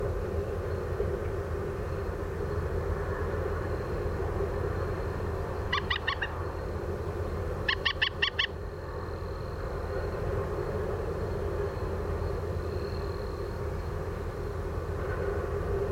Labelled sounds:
Common Moorhen (Gallinula chloropus)
- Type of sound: nocturnal flight call
- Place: Devesa de L'Albufera, Valencia, Spain
- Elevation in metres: 0
- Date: 2024-04-17 01:30